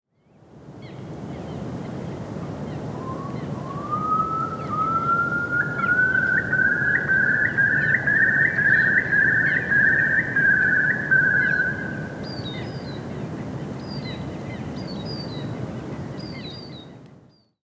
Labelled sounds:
Eurasian Curlew (Numenius arquata)
- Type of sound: song
- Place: Storsjödeltat, Ljungdalen Jämtland, Sweden
- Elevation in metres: 550
- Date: 2022-06-02 18:30